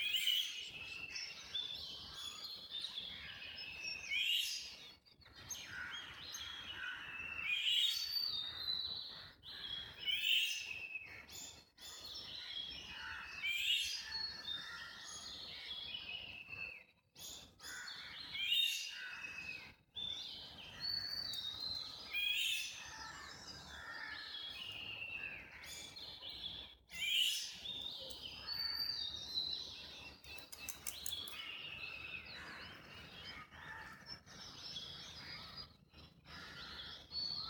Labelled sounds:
Indian Golden Oriole (Oriolus kundoo)
- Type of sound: call